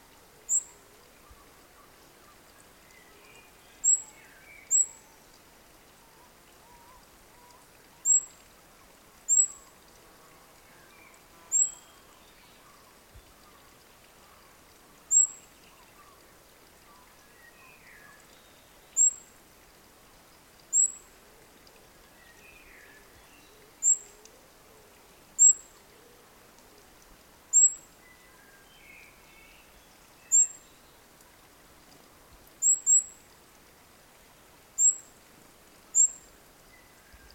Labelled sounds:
Goldcrest (Regulus regulus)
- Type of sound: call